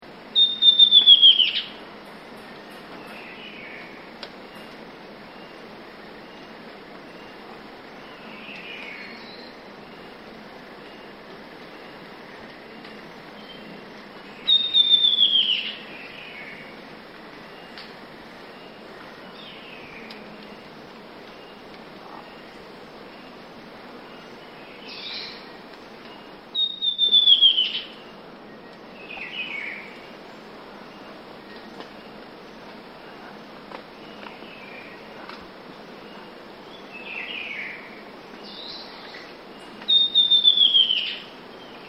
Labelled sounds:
Southern Chestnut-tailed Antbird (Sciaphylax hemimelaena)
- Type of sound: song
- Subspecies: pallens
- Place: Andrew's Camp, Noel Kempff Mercado NP, Santa Cruz, Bolivia
- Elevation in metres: 200
- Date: 1994-03-07 9:30
- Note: Sunny